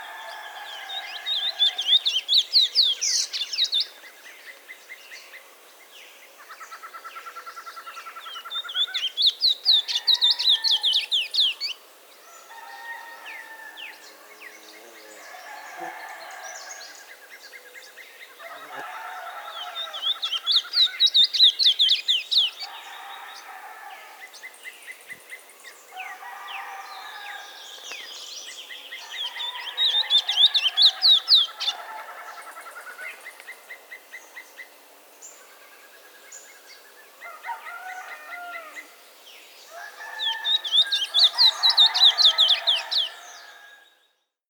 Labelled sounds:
Chestnut-bellied Seed Finch (Sporophila angolensis)
- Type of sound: song
- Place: Mana Dulce, Cundinamarca, Colombia
- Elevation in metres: 380
- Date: 2020-06-23 08:30